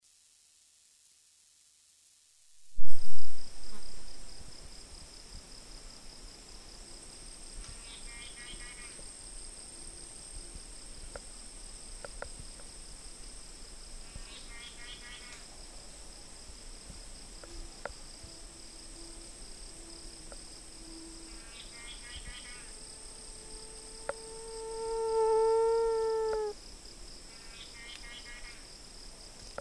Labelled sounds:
Saffron-crested Tyrant-Manakin (Neopelma chrysocephalum)
- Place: Mitu. Vaupes, Colombia
- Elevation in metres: 320
- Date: 2010-12-14 9:15